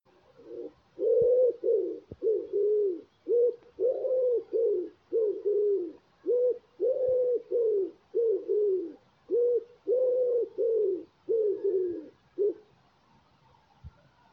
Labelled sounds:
Common Wood Pigeon (Columba palumbus)
- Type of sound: song
- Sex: male
- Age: adult
- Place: Kupina, Općina Oprisavci, Brodsko-posavska županija, Croatia
- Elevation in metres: 80
- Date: 2021-06-04 14:00